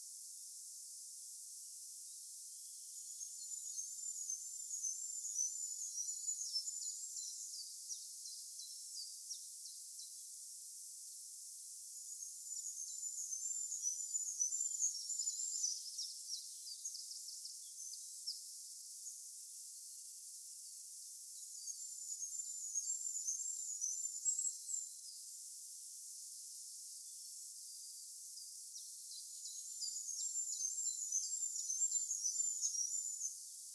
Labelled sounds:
Goldcrest (Regulus regulus)
- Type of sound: song